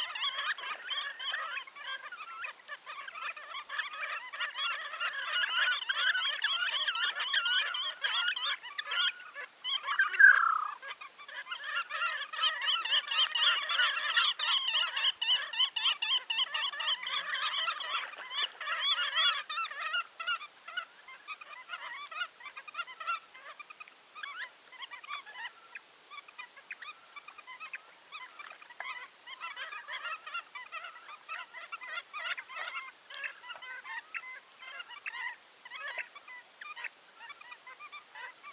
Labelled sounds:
Hooded Grebe (Podiceps gallardoi)